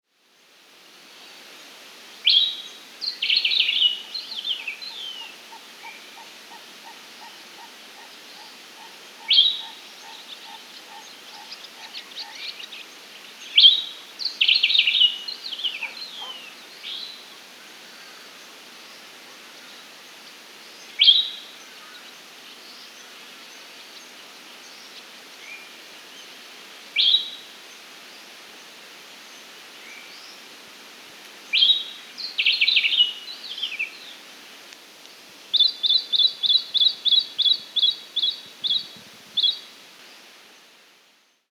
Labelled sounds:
Sombre Greenbul (Andropadus importunus)
- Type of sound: call, song
- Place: Umlalazi NR, Mtunzini, KwaZulu-Natal, South Africa
- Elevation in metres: 20
- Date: 2016-04-10 09:00
- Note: Singing from canopy and then giving rapid, repeated "willy" call while taking flight. Also a dog in the background